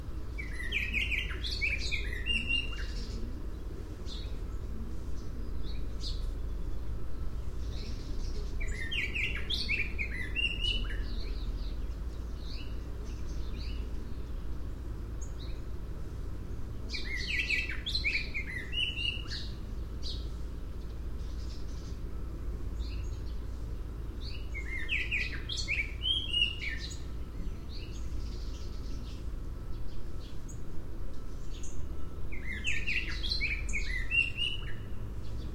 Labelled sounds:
Blue Mockingbird (Melanotis caerulescens)
- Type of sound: song
- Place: Mx, Distrito Federal, Lomas de Bezares, Calle Colina, Mexico
- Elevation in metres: 2400
- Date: 2014-02-25 08:00